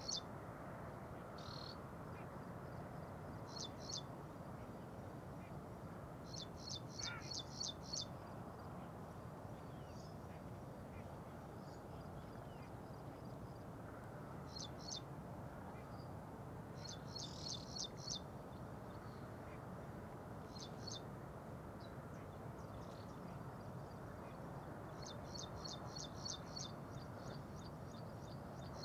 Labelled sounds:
Delicate Prinia (Prinia lepida)
- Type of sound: song